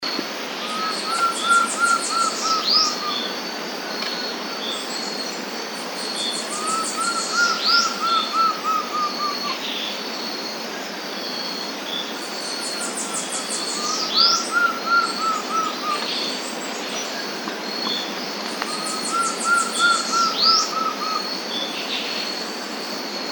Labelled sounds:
Plumbeous Antvireo (Dysithamnus plumbeus)
- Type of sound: song
- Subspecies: plumbeus
- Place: RPPN Serra Bonita, Camacan, BA, Brazil
- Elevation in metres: 850
- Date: 2007-09-25 16:03
- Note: Response to playback, a pair